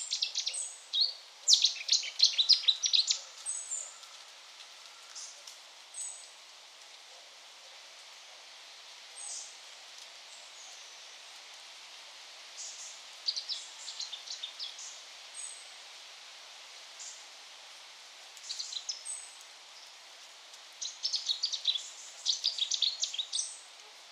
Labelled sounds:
Cetti's Warbler (Cettia cetti)
- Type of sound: song